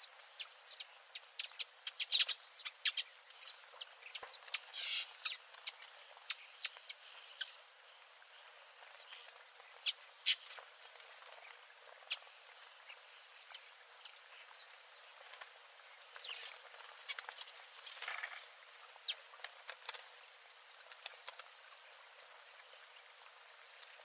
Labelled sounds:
Black-headed Weaver (Ploceus melanocephalus)